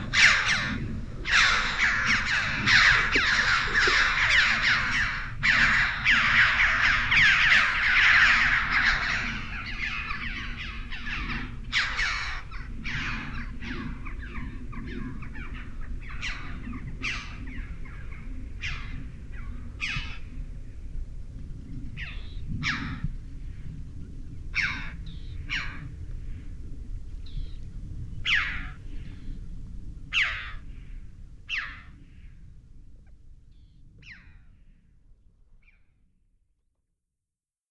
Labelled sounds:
Red-billed Chough (Pyrrhocorax pyrrhocorax)
- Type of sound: flight call